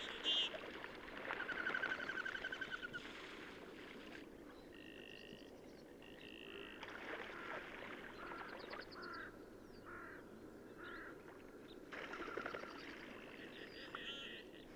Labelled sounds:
Common Goldeneye (Bucephala clangula)